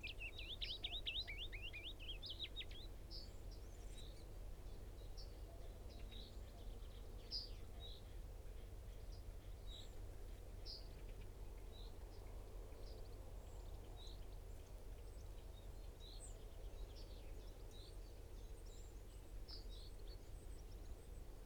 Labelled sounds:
Willow Warbler (Phylloscopus trochilus)